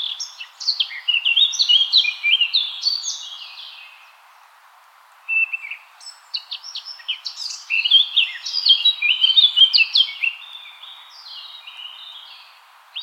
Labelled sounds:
Eurasian Blackcap (Sylvia atricapilla)
- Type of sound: song